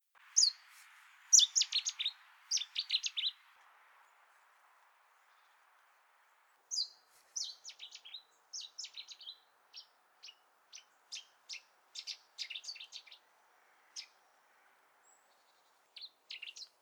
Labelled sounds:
Cetti's Warbler (Cettia cetti)